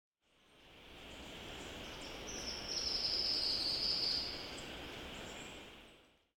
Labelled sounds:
Red-browed Treecreeper (Climacteris erythrops)
- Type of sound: call
- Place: Jervis Bay National Park, New South Wales, Australia
- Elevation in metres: 100
- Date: 2013-08-16 08:00